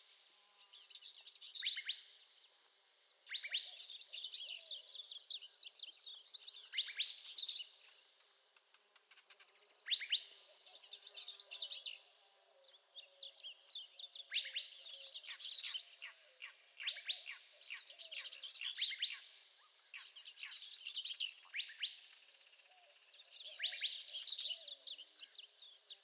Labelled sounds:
Curve-billed Thrasher (Toxostoma curvirostre)
- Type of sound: call